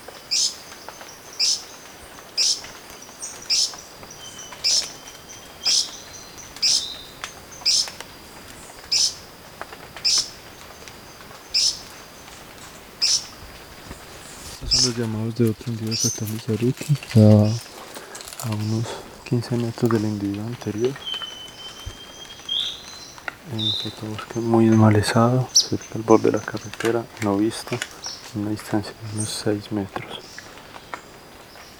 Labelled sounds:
White-whiskered Hermit (Phaethornis yaruqui)
- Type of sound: song